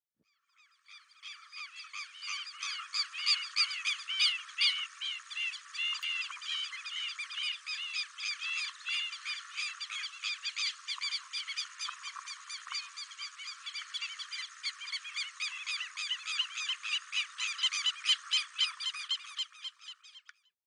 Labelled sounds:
White-backed Stilt (Himantopus melanurus)
- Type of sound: flight call, alarm and flight call
- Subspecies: melanurus
- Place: Bairro do Jaceguava, São Paulo, SP, Brazil
- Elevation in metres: 760
- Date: 2008-10-14 17:00